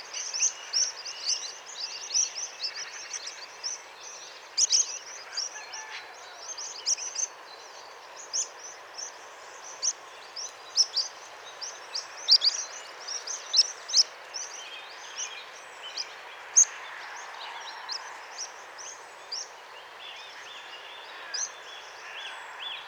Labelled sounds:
Water Pipit (Anthus spinoletta)
- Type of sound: flight call